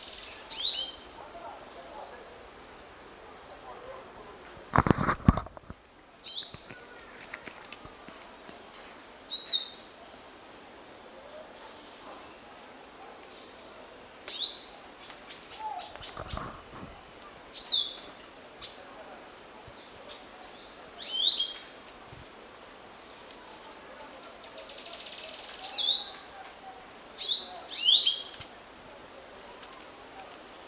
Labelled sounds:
Principe Seedeater (Crithagra rufobrunnea)
- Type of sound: call
- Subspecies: thomensis
- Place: Monteforte, Lembá, Sao Tome
- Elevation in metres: 130
- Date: 2016-08-04 15:30